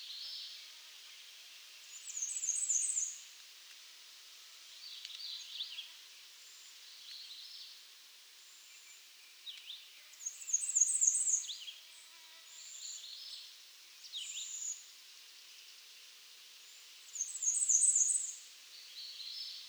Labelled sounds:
Bay-breasted Warbler (Setophaga castanea)
- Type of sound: song